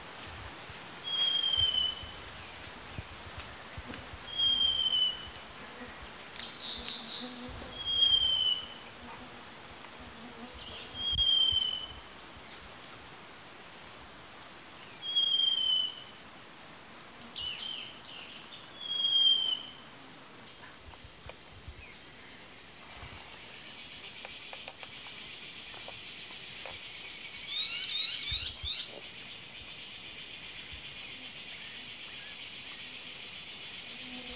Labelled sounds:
Tawny-crowned Greenlet (Tunchiornis ochraceiceps)